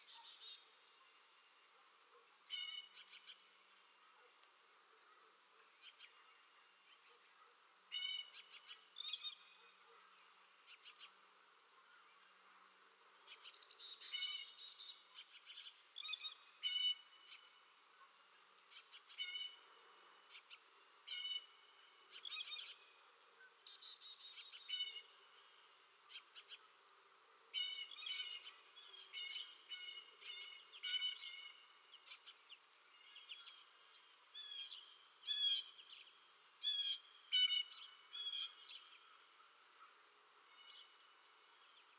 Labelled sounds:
Blue Jay (Cyanocitta cristata)
- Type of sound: call